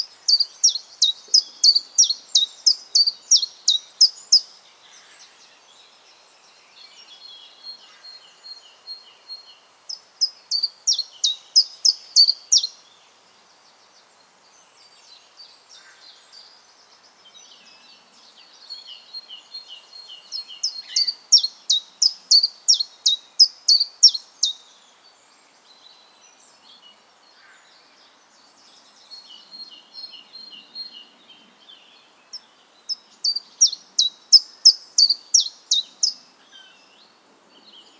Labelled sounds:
Common Chiffchaff (Phylloscopus collybita)
- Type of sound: song
- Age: adult
- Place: Deichvorland Rheinbogen Flittard, Germany
- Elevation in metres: 40
- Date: 2024-03-31 08:52